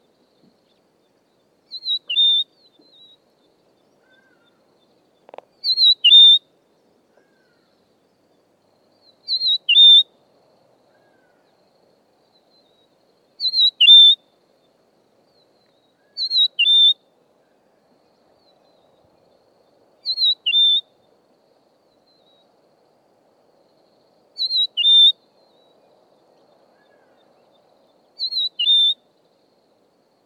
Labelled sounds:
Rufous-naped Lark (Mirafra africana)
- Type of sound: song
- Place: Makana Local Municipality (near Glen Ambrose), Western District, Eastern Cape, South Africa
- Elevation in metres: 380
- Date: 2020-12-13 12:30